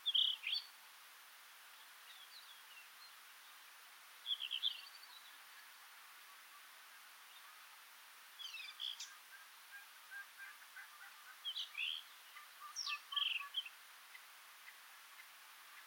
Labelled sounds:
Rufous-tailed Scrub Robin (Cercotrichas galactotes)
- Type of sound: song